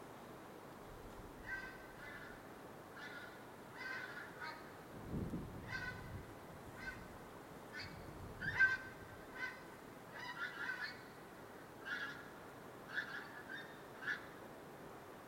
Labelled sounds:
Pink-footed Goose (Anser brachyrhynchus)
- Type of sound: call, flight call, nocturnal flight call
- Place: Filey, North Yorkshire, England, United Kingdom
- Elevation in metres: 40
- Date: 2020-11-17 21:05